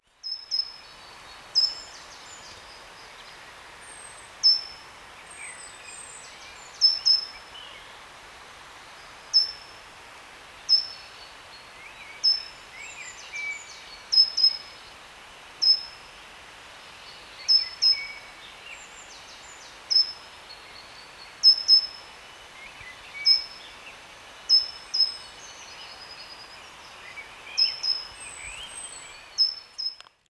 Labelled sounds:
Great Tit (Parus major)
- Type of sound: call, imitation, mimicry of certhia brachydactyla
- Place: Tychy, Tychy, śląskie, Poland
- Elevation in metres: 260
- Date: 2019-03-13 17:30